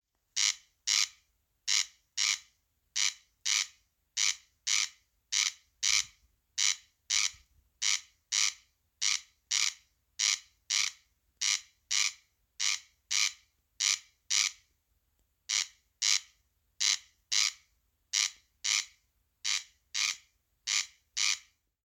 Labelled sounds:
Corn Crake (Crex crex)
- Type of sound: song
- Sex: male
- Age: adult
- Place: Alver, Vestland, Norway
- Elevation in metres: 30
- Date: 2020-05-21 00:30